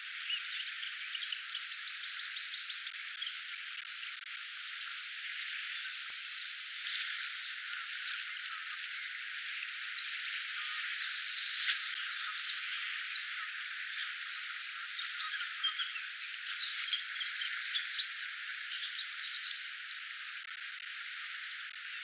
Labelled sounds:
Moustached Warbler (Acrocephalus melanopogon)
- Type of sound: song